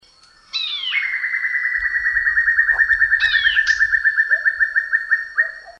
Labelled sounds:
Short-tailed Antthrush (Chamaeza campanisona)
- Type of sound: call
- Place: Serrania Iñao, Ticucha, Chuquisaca, Bolivia
- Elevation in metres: 1535
- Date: 2004-08-04 1:72